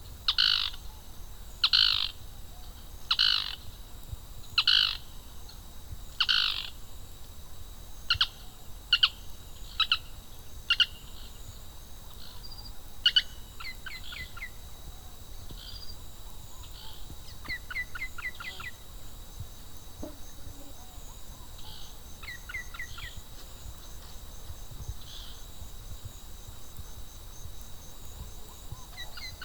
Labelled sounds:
Dusky Antbird (Cercomacroides tyrannina)
- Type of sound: call, song
- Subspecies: tyrannina
- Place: Cucuy road north of Sao Gabriel da Cachoeira, Amazonas, Brazil
- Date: 2006-07-20 16:00
- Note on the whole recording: ID certainty 100%. (Archiv. tape 392 side B track 29 seq. B)